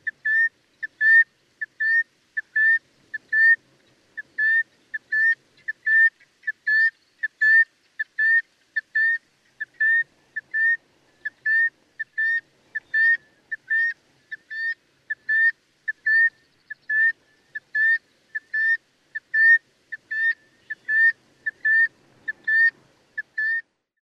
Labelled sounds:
Helmeted Guineafowl (Numida meleagris)
- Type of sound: song